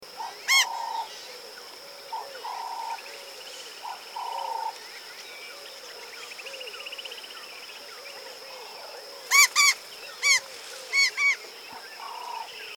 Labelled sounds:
Northern White-crowned Shrike (Eurocephalus ruppelli)
- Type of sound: call
- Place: Tarangire National Park, Tanzania
- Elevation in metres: 1200
- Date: 2017-10-30 07:00